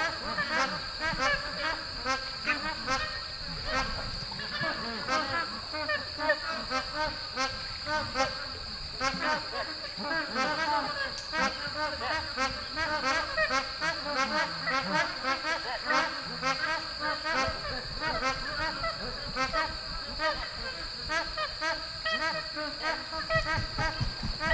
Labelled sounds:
Magpie Goose (Anseranas semipalmata)
- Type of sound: call